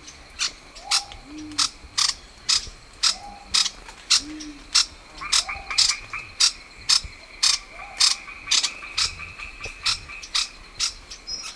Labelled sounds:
Mountain Tailorbird (Phyllergates cucullatus)